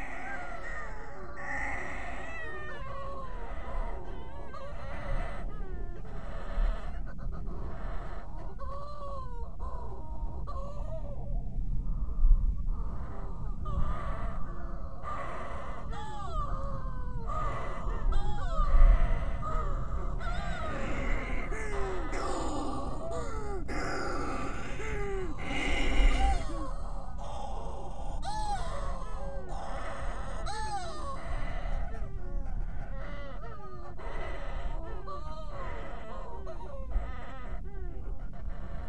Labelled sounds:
Yelkouan Shearwater (Puffinus yelkouan)